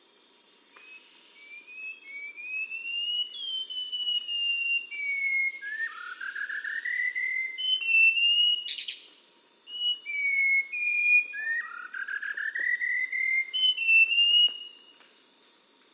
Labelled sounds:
Visayan Shama (Copsychus superciliaris)
- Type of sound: song
- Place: Libertad (near Buruanga), Aklan, Western Visayas, Philippines
- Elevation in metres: 360
- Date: 2017-05-27 07:00